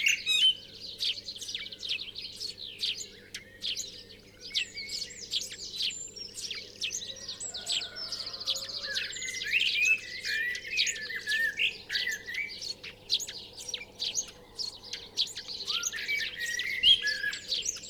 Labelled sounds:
Common Blackbird (Turdus merula)
- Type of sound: song